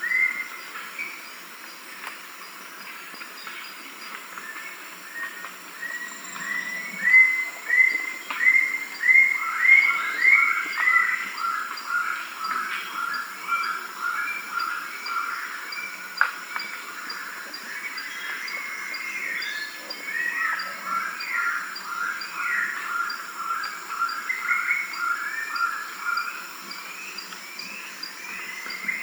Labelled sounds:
White-eyed Attila (Attila bolivianus)
- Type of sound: song